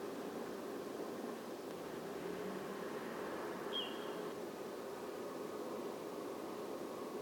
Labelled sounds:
Little Ringed Plover (Charadrius dubius)
- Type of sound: nocturnal flight call
- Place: Bünde, Nordrheinwestfalen, Germany
- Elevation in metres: 35
- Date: 2022-04-20 03:00
- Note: High - pass filter used ( 500 hz. 12 db)